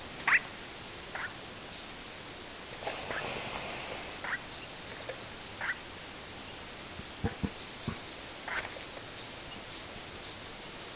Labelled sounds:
Siberian Jay (Perisoreus infaustus)
- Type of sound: call
- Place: Serri NP, Jokkmokk, Norrbottens län, Sweden
- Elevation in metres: 340
- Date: 2017-04-02 11:00
- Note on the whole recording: Two jays chatting away